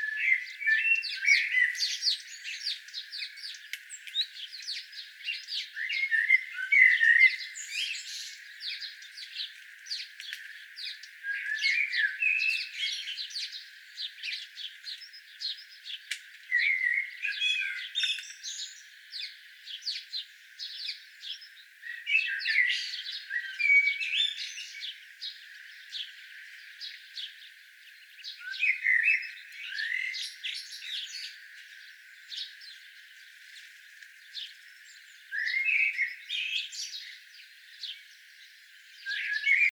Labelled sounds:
Common Blackbird (Turdus merula)
- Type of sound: song